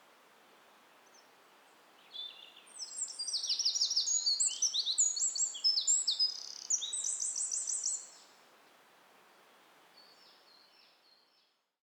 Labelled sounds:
Eurasian Wren (Troglodytes troglodytes)
- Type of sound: song